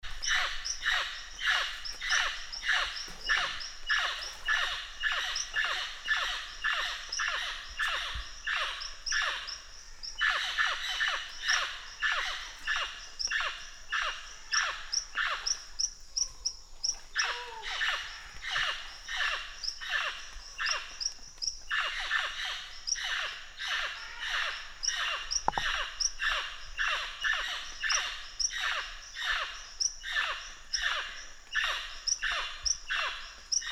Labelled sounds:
Southern Mealy Amazon (Amazona farinosa)
- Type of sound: call, song
- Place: Explorer's Inn Tambopata, Madre de Dios, Peru
- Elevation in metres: 220
- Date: 2011-01-02 08:00
- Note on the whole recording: A bunch of birds were making noise